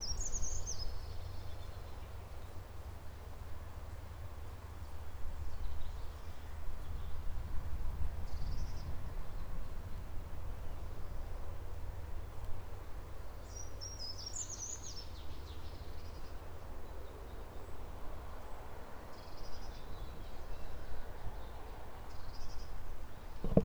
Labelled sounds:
Short-toed Treecreeper (Certhia brachydactyla)
- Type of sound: call
- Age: adult
- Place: Lagoa da Estacada, Portugal
- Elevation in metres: 0
- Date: 2023-03-17 10:05